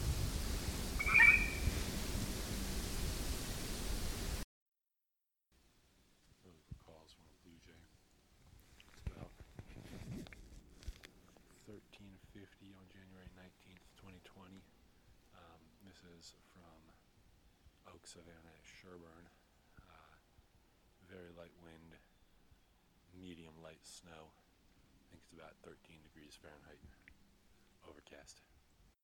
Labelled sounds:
Blue Jay (Cyanocitta cristata)
- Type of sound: call
- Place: Sherburne National Wildlife Refuge, United States
- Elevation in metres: 300
- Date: 2020-01-19 13:15
- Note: Light snowfall, calm, overcast, ~13 degrees Farenheit